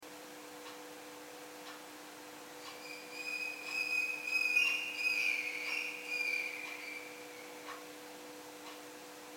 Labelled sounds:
Eurasian Stone-curlew (Burhinus oedicnemus)
- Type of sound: nocturnal flight call
- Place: Nantes, Loire-Atlantique, Pays de la Loire, France
- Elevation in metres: 40
- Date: 2021-04-19 01:00
- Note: Water Rail ? Eurasian Stone-Curlew ? or anthropic noise ?